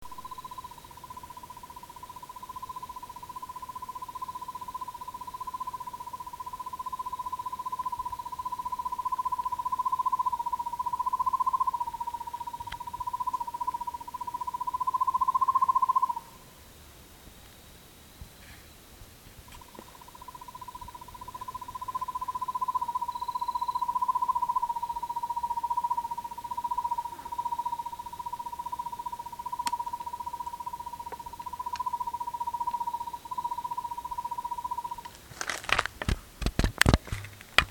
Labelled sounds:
Buff-fronted Owl (Aegolius harrisii)
- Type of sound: song
- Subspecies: iheringi
- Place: Lima Duarte, Minas Gerais, Brazil
- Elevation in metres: 1200
- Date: 2010-07-27 20:00